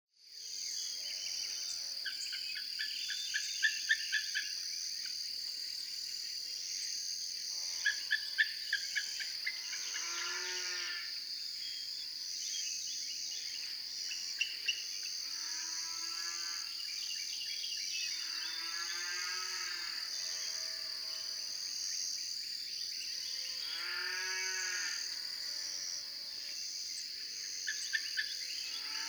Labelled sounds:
Bald Eagle (Haliaeetus leucocephalus)
- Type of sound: call
- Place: River Lakes Conservation Area near Viera, Brevard Co, Florida, United States
- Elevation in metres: 0
- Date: 2014-04-26 08:06